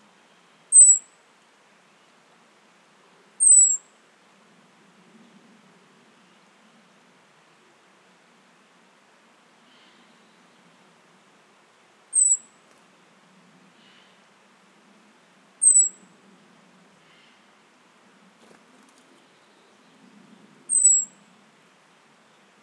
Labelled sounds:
European Robin (Erithacus rubecula)
- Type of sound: alarm call